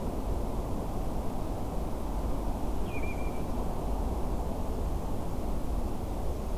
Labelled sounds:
Common Redshank (Tringa totanus)
- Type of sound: nocturnal flight call
- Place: Great Britain (near Huddersfield), West Yorkshire, England, United Kingdom
- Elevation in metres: 150
- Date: 2021-08-13 05:03